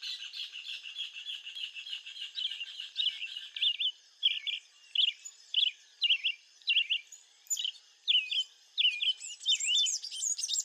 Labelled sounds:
Black-billed Thrush (Turdus ignobilis)
- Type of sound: song